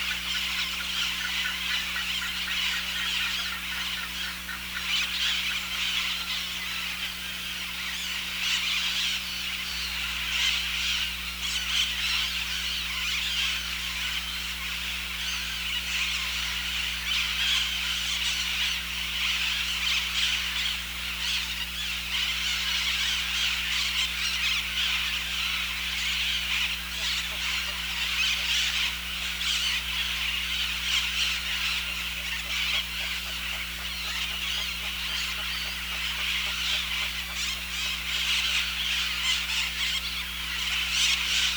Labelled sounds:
Blue-crowned Parakeet (Thectocercus acuticaudatus)
- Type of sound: flight call